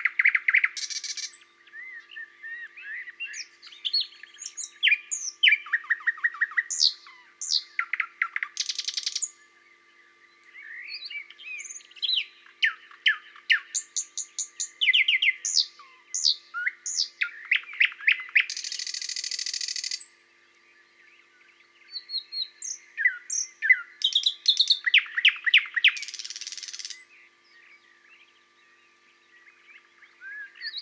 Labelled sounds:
Thrush Nightingale (Luscinia luscinia)